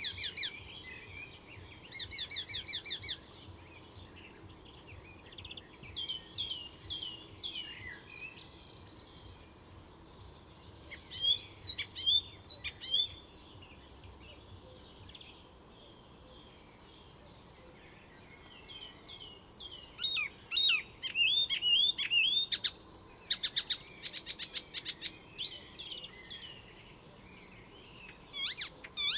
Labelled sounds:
Icterine Warbler (Hippolais icterina)
- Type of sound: song